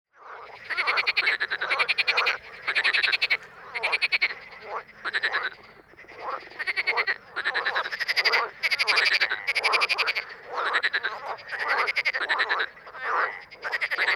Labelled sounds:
Marsh Frog (Pelophylax ridibundus)
- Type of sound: advertisement call
- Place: Saint-Marcel-Campes, Tarn, Occitanie, France
- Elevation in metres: 170
- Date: 2024-03-22 22:45
- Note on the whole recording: mixpre3 + mkh8070